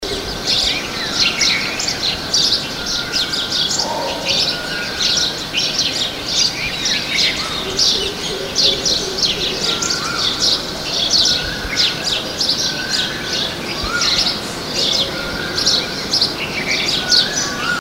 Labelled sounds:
House Sparrow (Passer domesticus)
- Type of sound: call
- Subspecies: parkini
- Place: Shapura House, Bani Park, Jaipur, Rajastan, India
- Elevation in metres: 200
- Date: 2011-03-08